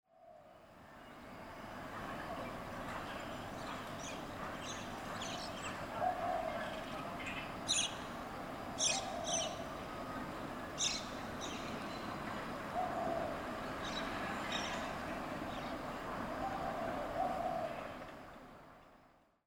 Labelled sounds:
White-cheeked Starling (Spodiopsar cineraceus)
- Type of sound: call, flight call
- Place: Tianlin Community, Shanghai, China
- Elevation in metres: 10
- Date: 2022-09-11 12:54